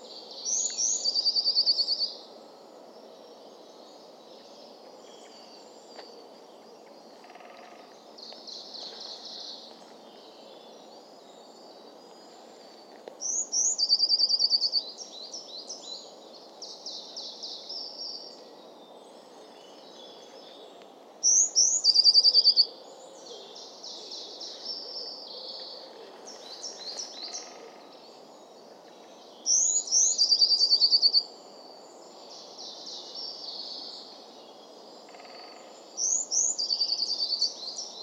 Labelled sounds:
Eurasian Blue Tit (Cyanistes caeruleus)
- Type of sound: song